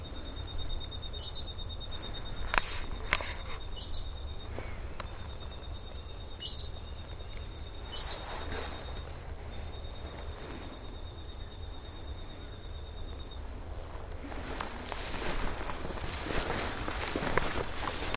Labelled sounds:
Social Flycatcher (Myiozetetes similis)
- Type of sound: call
- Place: Águas da Prata, São Paulo, Brazil
- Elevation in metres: 1100
- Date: 2014-02-19 18:00